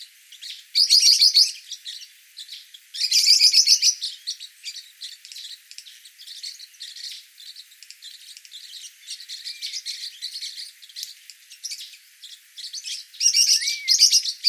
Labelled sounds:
Cobalt-rumped Parrotlet (Forpus xanthopterygius)
- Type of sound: call
- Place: Hotel Donati, Itatiaia NP, Rio de Janeiro state, Brazil
- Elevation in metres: 1100
- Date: 2016-08-29 10:00